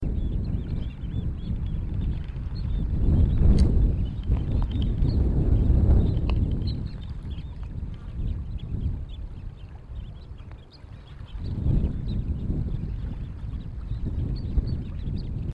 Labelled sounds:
Red-necked Stint (Calidris ruficollis)
- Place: Avalon, Greater Geelong City, Victoria, Australia
- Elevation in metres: 0
- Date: 2020-11-25 11:00
- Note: A small flock birds feeding in shallow water. Audacity was used to remove wind noise